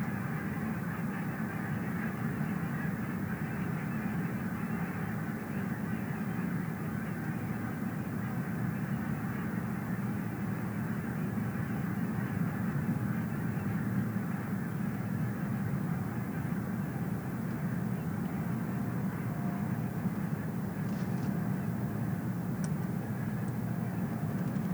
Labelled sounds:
Barnacle Goose (Branta leucopsis)
- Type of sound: flight call